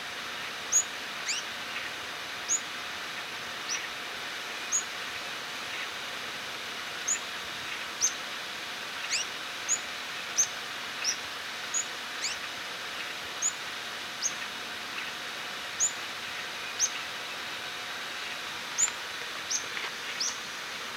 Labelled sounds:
Saw-billed Hermit (Ramphodon naevius)
- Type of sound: song